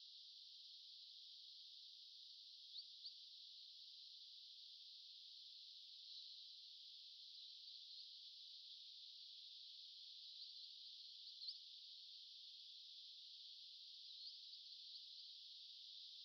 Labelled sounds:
Green Sandpiper (Tringa ochropus)
- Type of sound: nocturnal flight call
- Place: Santander, Cantabria, Cantabria, Spain
- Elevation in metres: 30
- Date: 2020-04-03 02:14